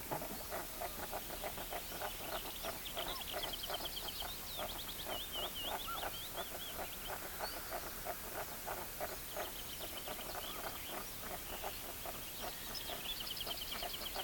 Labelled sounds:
Red-breasted Merganser (Mergus serrator)
- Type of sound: call